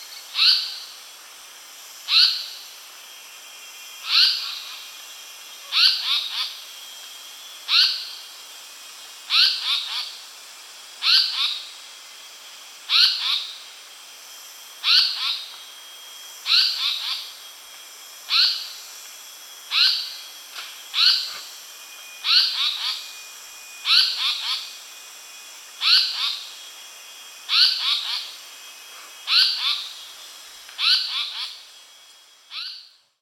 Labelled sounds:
Blyth's Paradise Flycatcher (Terpsiphone affinis)